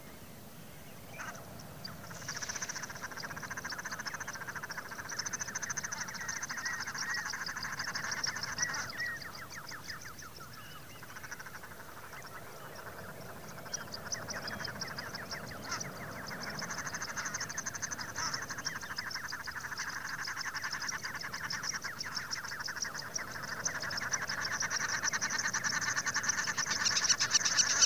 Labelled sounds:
Common Shelduck (Tadorna tadorna)
- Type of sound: nocturnal flight call
- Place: Coddstown, Wexford, County Wexford, Ireland
- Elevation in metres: 0
- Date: 2022-04-17 02:00